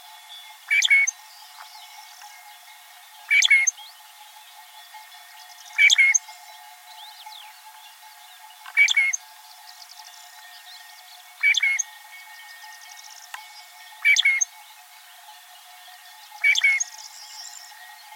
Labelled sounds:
Iberian Grey Shrike (Lanius meridionalis)
- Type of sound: call
- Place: Tierra de Trujillo (near Trujillo), Cáceres, Extremadura, Spain
- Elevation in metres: 380
- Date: 2015-04-27 08:00